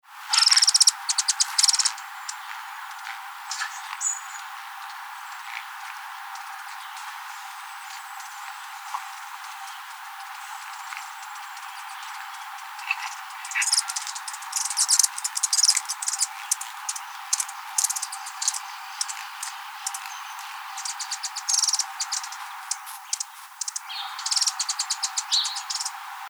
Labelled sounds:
Oasis Hummingbird (Rhodopis vesper)
- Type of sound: call, duet, song
- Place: Cerro Lo Aguirre (near Pudahuel), Santiago, Región Metropolitana, Chile
- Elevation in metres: 1000
- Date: 2022-04-22 08:30